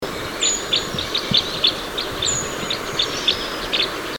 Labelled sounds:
Red Crossbill (Loxia curvirostra)
- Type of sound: call
- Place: Ärtknubben, Sweden
- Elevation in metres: 360
- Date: 2022-02-05 11:00